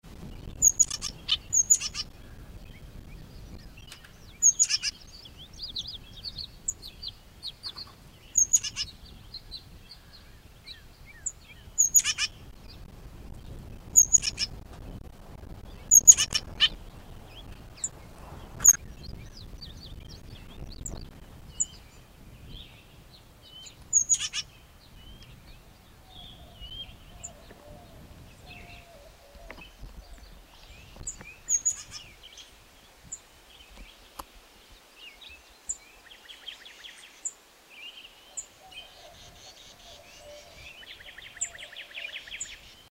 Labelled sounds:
Black-crested Titmouse (Baeolophus atricristatus)
- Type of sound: begging call, call
- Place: Lost Maples State Park, Bandera County, Texas, United States
- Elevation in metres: 550
- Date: 2013-06-28 11:30
- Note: A couple of birds coming and going from the feeders